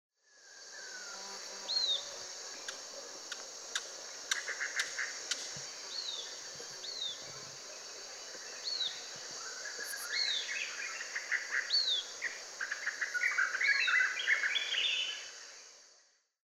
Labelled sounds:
Sooty Flycatcher (Muscicapa infuscata)
- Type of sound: call
- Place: Mad Man's crossing, Jimbe drainage, North-western province, Zambia
- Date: 2019-09-23 07:00